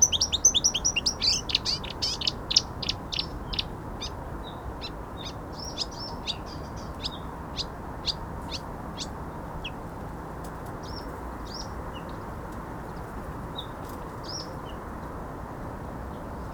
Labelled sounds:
Marsh Warbler (Acrocephalus palustris)
- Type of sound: song